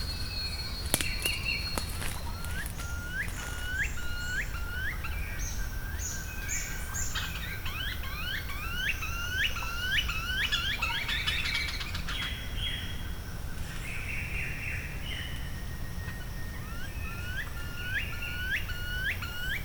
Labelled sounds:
Northern Barred Woodcreeper (Dendrocolaptes sanctithomae)
- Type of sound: song